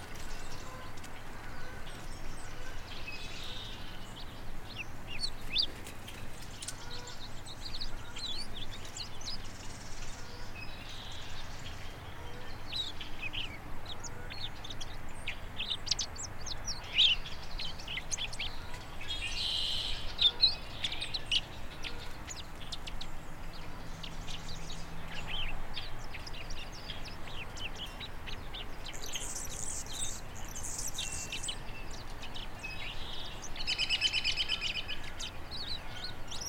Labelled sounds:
Sooty Fox Sparrow (Passerella unalaschcensis)
- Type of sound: subsong